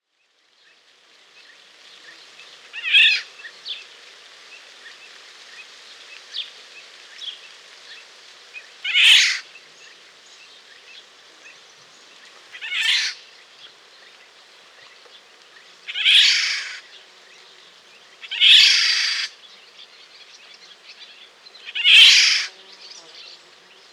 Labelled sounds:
Eurasian Golden Oriole (Oriolus oriolus)
- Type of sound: call
- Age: adult
- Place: Pusztaeldorado (near Tiszagyenda), Tiszafüred District, Jász-Nagykun-Szolnok, Hungary
- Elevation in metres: 80
- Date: 2021-07-05 16:48